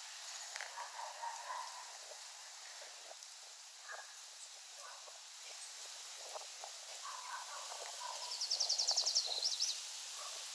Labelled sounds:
Lucy's Warbler (Leiothlypis luciae)
- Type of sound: song